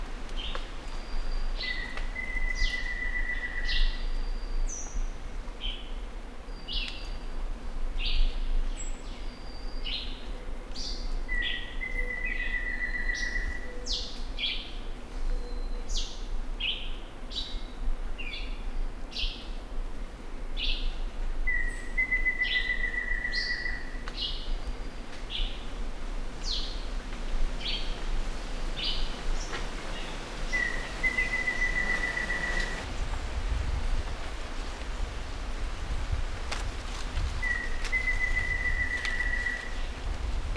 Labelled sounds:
Mayan Antthrush (Formicarius moniliger)
- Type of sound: song
- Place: Cayo; Moonracer Farm, Belize
- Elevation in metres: 295
- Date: 2016-05-12 14:00
- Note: Interior montane forest. Field Number: BZ2016 JRS 087